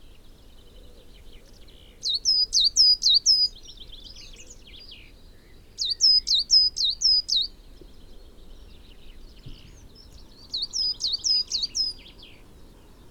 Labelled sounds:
Coal Tit (Periparus ater)
- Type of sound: song